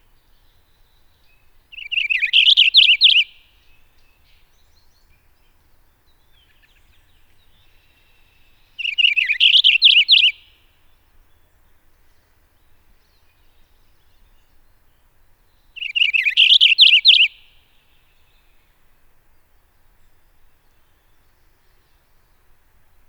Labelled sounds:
Purple Finch (Haemorhous purpureus)
- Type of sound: song